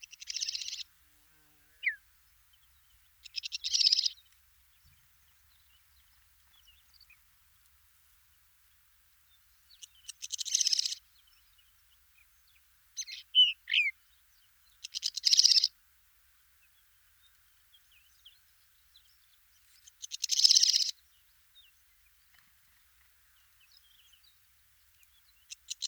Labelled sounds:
Whinchat (Saxicola rubetra)